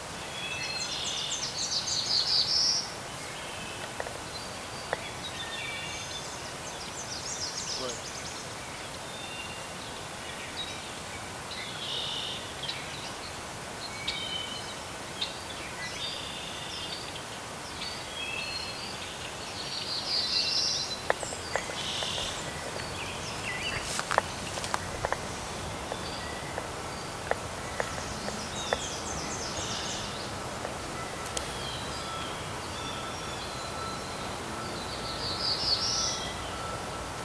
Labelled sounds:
Black-throated Blue Warbler (Setophaga caerulescens)
- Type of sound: song
- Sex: male
- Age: adult
- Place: Hawk Rise Sanctuary (near Linden), Union County, New Jersey, United States
- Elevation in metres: 0
- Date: 2020-05-07 07:30